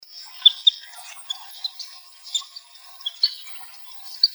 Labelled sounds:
Kentish Plover (Charadrius alexandrinus)
- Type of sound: flight call
- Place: Morjim Beach, North Goa, Goa, India
- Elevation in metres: 0
- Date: 2014-10-05 12:00